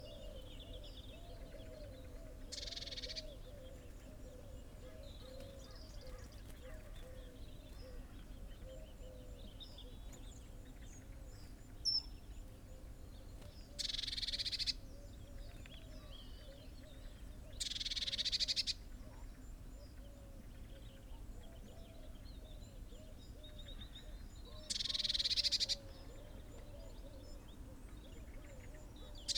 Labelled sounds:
Eurasian Blue Tit (Cyanistes caeruleus)
- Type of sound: call, song
- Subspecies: obscurus
- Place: Ryedale District, (near Helperthorpe), North Yorkshire, England, United Kingdom
- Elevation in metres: 80
- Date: 2021-01-24 07:44